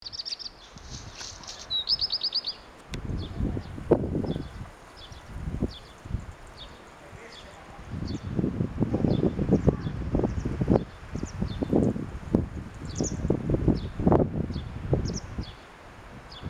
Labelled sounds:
Black Redstart (Phoenicurus ochruros)
- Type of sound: song
- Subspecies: gibraltariensis
- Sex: male
- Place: Toky, Pidvolochys'kyi district, Ternopil's'ka oblast, Ukraine
- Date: 2018-04-21 13:57